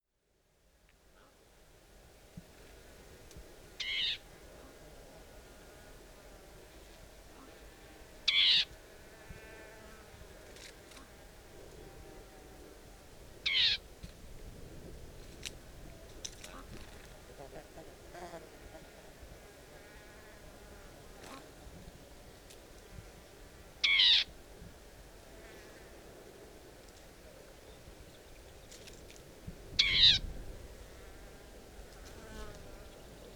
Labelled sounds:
Dartford Warbler (Curruca undata)
- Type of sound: alarm call, call
- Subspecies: undata
- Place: Désert des Agriates, Corse, France
- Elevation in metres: 20
- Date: 2014-09-13 10:37